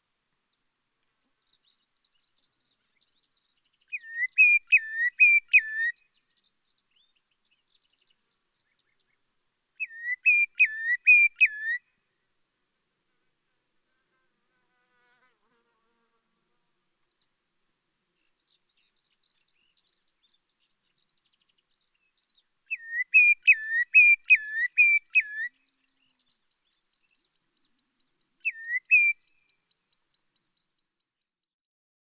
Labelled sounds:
Grey Tit (Melaniparus afer)